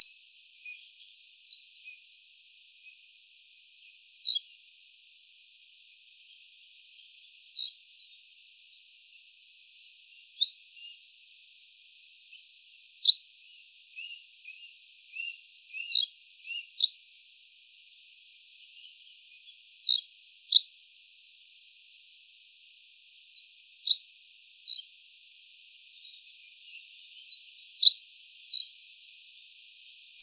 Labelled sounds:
Common Reed Bunting (Emberiza schoeniclus)
- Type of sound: song
- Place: Salcidos, A Guarda, Pontevedra, Galicia, Spain
- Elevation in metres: 0
- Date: 2023-06-22 19:30